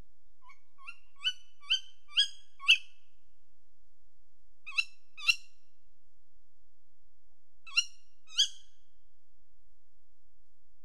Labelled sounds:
Tawny Owl (Strix aluco)
- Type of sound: call